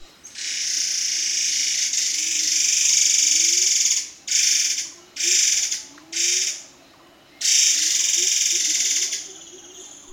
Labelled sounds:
Long-tailed Sibia (Heterophasia picaoides)
- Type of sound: call
- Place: Fraser's Hill, Pahang, Malaysia
- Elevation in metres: 1200
- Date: 2012-10-26 08:30
- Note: scolding-type call